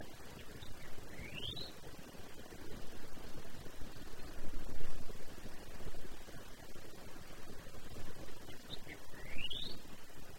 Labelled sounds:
Cinnamon-bellied Saltator (Saltator grandis)
- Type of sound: song
- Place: SE of Sayulita Nayarit Mexico, Mexico
- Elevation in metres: 40
- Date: 2017-06-17 09:30